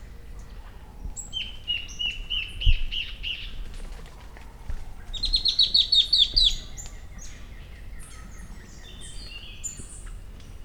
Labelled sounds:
Black-throated Antbird (Myrmophylax atrothorax)
- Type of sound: song